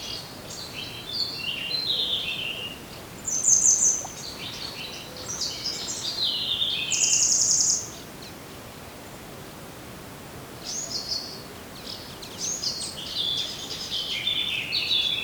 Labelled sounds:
Grey Wagtail (Motacilla cinerea)
- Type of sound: call